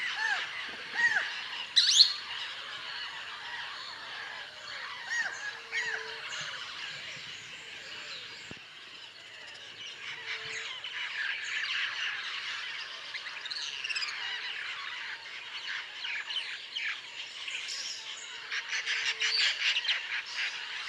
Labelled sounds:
White-fronted Amazon (Amazona albifrons)
- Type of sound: call